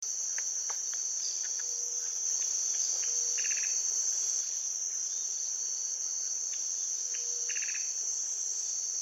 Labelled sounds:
Rusty-fronted Tody-Flycatcher (Poecilotriccus latirostris)
- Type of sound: song
- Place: Tocantins, Brazil
- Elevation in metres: 220
- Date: 2009-02-24 07:00